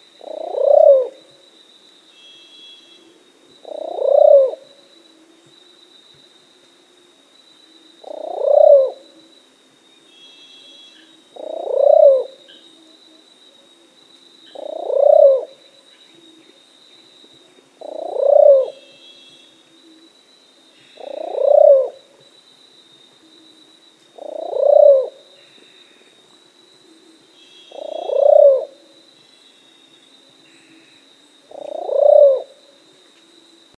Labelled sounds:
Plumbeous Pigeon (Patagioenas plumbea)
- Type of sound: call